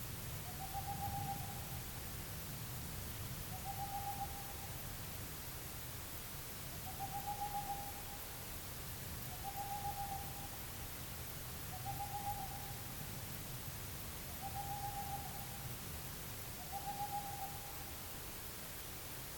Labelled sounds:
Boreal Owl (Aegolius funereus)
- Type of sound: song